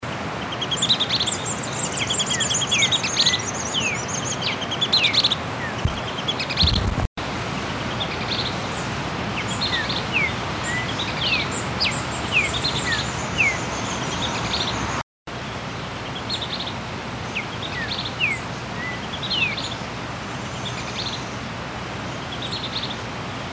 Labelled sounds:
Streaked Saltator (Saltator striatipectus)
- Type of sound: song
- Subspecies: striatipectus
- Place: Imbabura: 12 km N Salinas, near turnoff to La Concepción, Ecuador
- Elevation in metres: 1300
- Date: 2012-02-26
- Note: Arid scrub